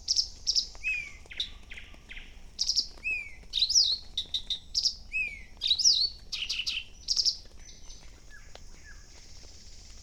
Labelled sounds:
Blyth's Reed Warbler (Acrocephalus dumetorum)
- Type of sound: song